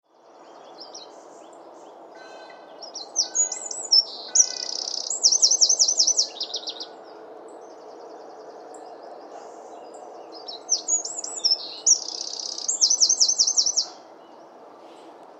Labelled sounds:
Eurasian Wren (Troglodytes troglodytes)
- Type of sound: song
- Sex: male
- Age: adult
- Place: Veiga da Cruz, Brañas de Laíño, Dodro, A Coruña, Galicia, Spain
- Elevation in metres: 0
- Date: 2022-03-08 11:30